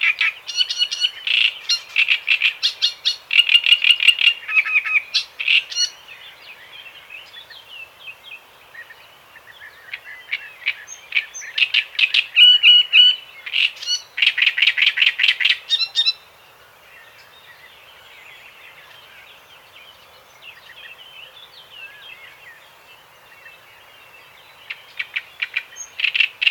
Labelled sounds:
Great Reed Warbler (Acrocephalus arundinaceus)
- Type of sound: song